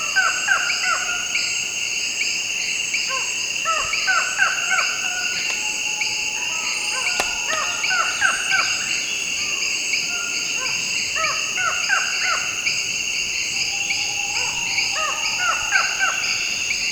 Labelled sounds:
Lined Forest Falcon (Micrastur gilvicollis)
- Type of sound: call